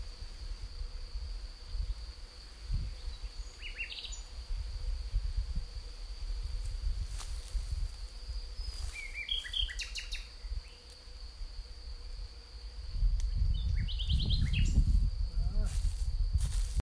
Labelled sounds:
Common Nightingale (Luscinia megarhynchos)
- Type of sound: song
- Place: Aszófő, Balatonfüred District, Veszprém, Hungary
- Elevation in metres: 110
- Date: 2019-05-11 15:30